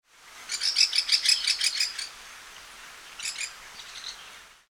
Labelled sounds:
Cardinal Woodpecker (Dendropicos fuscescens)
- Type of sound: call
- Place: Mutinondo Wilderness area, Northern Province, Zambia
- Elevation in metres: 1500
- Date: 2020-12-06